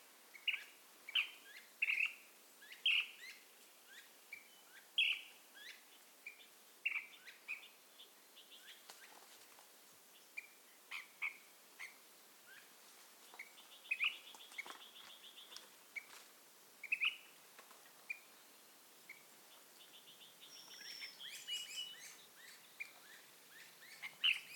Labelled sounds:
Ash-throated Flycatcher (Myiarchus cinerascens)
- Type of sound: call